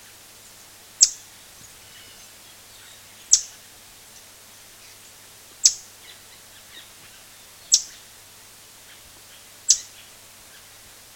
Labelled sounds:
Pygmy Cupwing (Pnoepyga pusilla)
- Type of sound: call